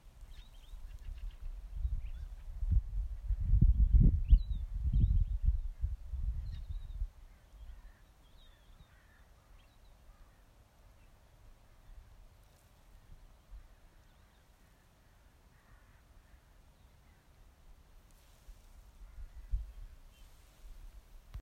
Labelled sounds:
Pine Grosbeak (Pinicola enucleator)
- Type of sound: call
- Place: Uppsala, Uppsala län, Sweden
- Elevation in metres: 20
- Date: 2019-11-16 08:00